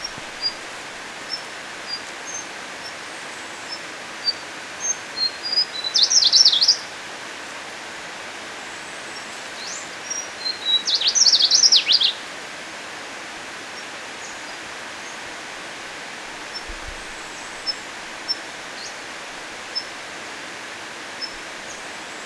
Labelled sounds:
Slaty-bellied Tesia (Tesia olivea)
- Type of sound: song
- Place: Sessni Camp, Eaglenest, Arunachal Pradesh, India
- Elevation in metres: 1200
- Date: 2017-03-04 09:30
- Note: One close to ground, in dense undergrowth next to stream at 1300m, above Sessni